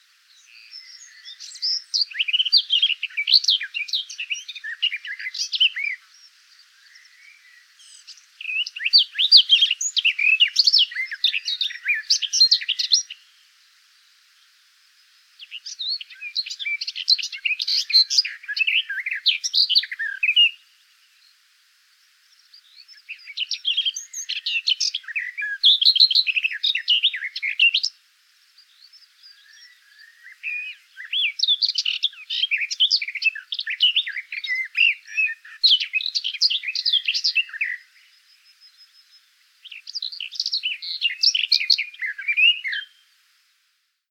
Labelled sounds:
Garden Warbler (Sylvia borin)
- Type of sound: song